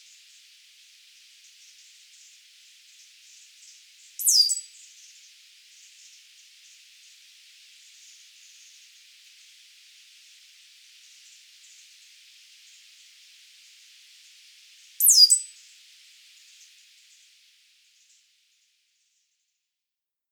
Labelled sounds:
Stitchbird (Notiomystis cincta)
- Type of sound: song